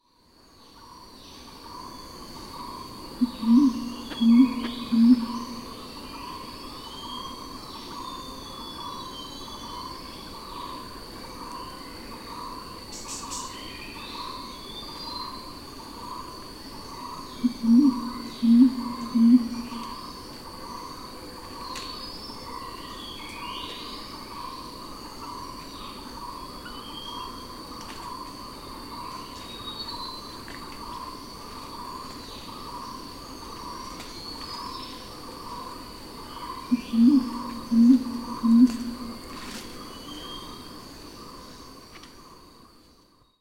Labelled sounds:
Mountain Imperial Pigeon (Ducula badia)
- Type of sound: song
- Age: adult
- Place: Bishop Trail (Fraser's Hill), Pahang, Malaysia
- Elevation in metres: 1300
- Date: 2019-09-01 07:45